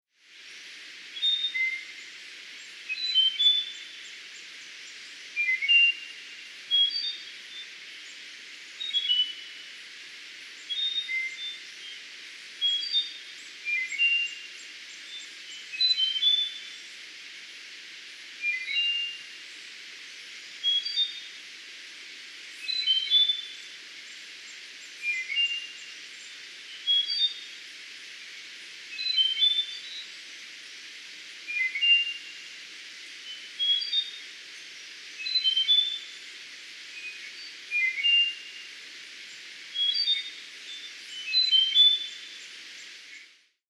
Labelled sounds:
Slaty-backed Nightingale-Thrush (Catharus fuscater)
- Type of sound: song
- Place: Tapantí NP, Cartago, Costa Rica
- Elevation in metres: 1250
- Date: 2010-03-16 05:50